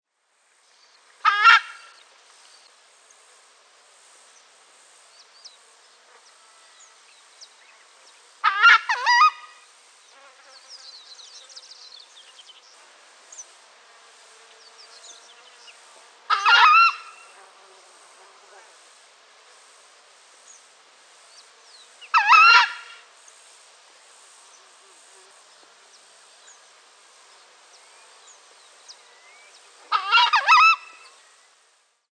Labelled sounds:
Southern Screamer (Chauna torquata)
- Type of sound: call
- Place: Saladillo, Buenos Aires, Argentina
- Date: 2006-02-12